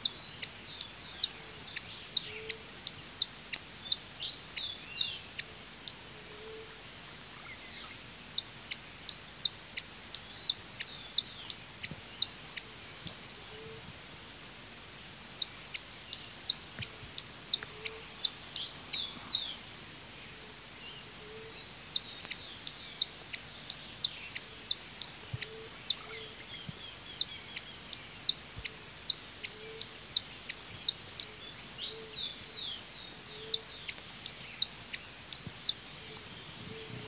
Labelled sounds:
White-vented Violetear (Colibri serrirostris)
- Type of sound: song